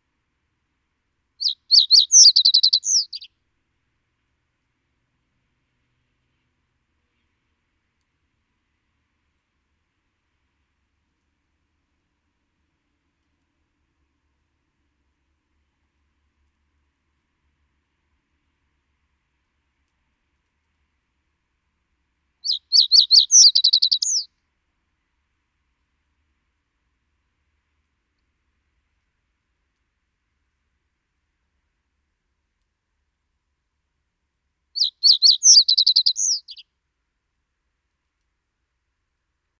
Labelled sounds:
Common Reed Bunting (Emberiza schoeniclus)